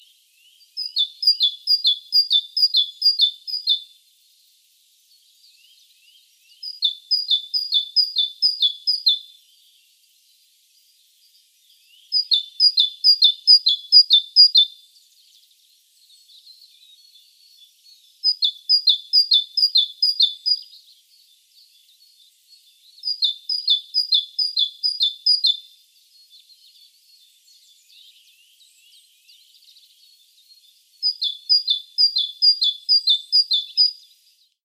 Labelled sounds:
Great Tit (Parus major)
- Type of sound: song
- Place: Ins, Erlach District, Canton of Bern, Switzerland
- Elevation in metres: 460
- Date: 2014-03-18 11:30